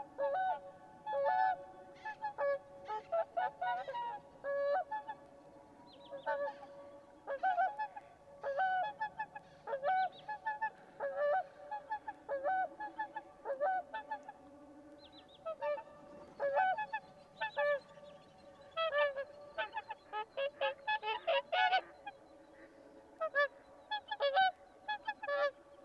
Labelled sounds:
Whooper Swan (Cygnus cygnus)
- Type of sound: call